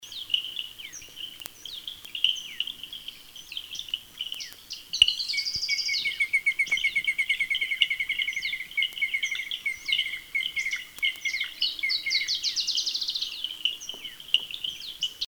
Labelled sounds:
Equatorial Antpitta (Grallaria saturata)
- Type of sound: song
- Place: Loja: Cerro Acanamá, Ecuador
- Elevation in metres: 3100
- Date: 1992-11-06